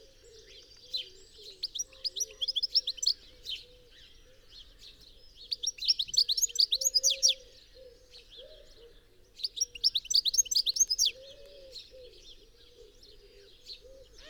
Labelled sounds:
European Goldfinch (Carduelis carduelis)
- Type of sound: song